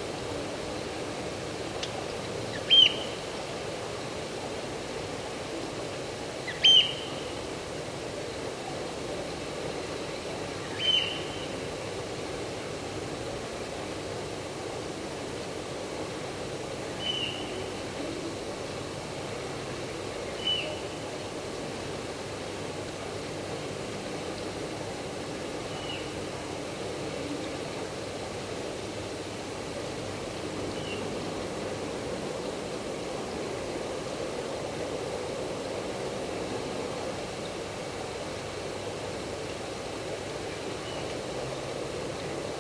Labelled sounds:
Eurasian Oystercatcher (Haematopus ostralegus)